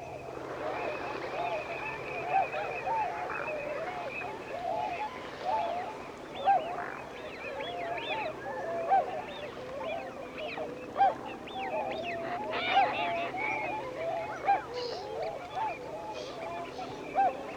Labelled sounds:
Tundra Swan (Cygnus columbianus)